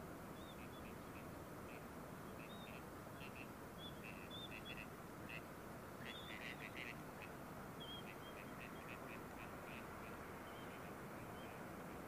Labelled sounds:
Gadwall (Mareca strepera)
- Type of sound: nocturnal flight call
- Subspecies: strepera
- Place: IJsselstein, IJsselstein, Utrecht, Netherlands
- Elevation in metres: 0
- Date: 2020-09-22 06:30